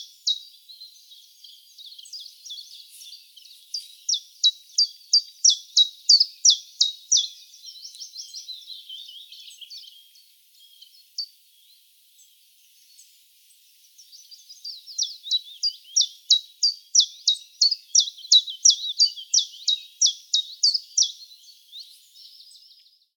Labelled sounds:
Common Chiffchaff (Phylloscopus collybita)
- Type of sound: song